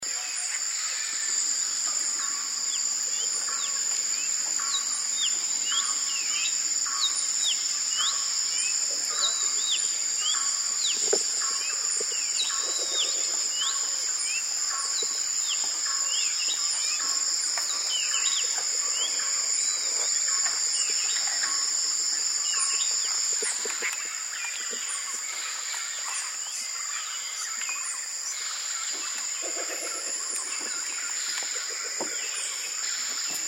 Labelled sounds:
Band-tailed Nighthawk (Nyctiprogne leucopyga)
- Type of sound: flight call, song
- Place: Ihlas Anavilhanas, Rio Negro, State of Amazonas, Brazil
- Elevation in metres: 20
- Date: 2015-09-12 05:30
- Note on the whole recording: Natural song (from unseen, presumed perched birds) and some call notes (from flying birds, 0:23), just predawn from various individuals over a blackwater channel amid forested islands